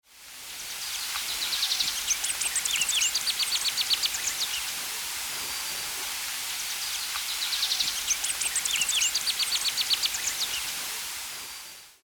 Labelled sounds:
Golden-bellied Starfrontlet (Coeligena bonapartei)
- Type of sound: song
- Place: Bogota, Quebrada la Vieja, Colombia
- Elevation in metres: 2700
- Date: 2002-12-12 07:00